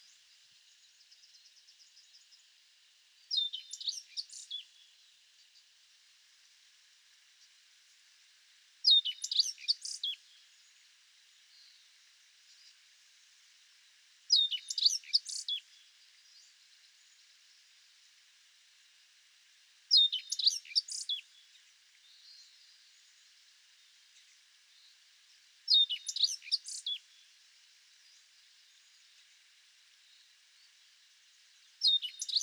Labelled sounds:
Orange-billed Nightingale-Thrush (Catharus aurantiirostris)
- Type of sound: song